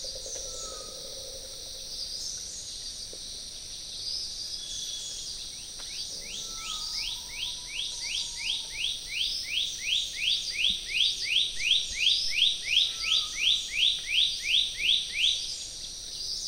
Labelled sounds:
Rufous Paradise Flycatcher (Terpsiphone cinnamomea)
- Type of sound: song